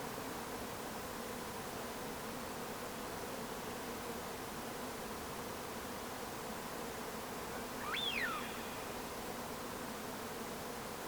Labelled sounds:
Eurasian Wigeon (Mareca penelope)
- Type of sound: song